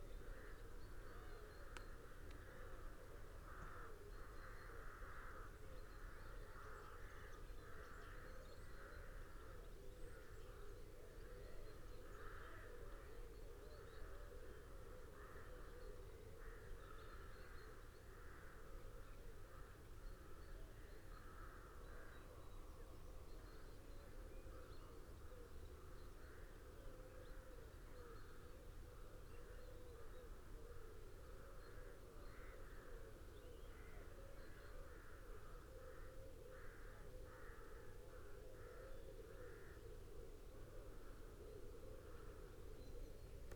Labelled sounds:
Rook (Corvus frugilegus)
- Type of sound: call, flight call
- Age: adult
- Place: Ryedale District (near Helperthorpe), North Yorkshire, England, United Kingdom
- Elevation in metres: 80
- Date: 2012-01-31 08:34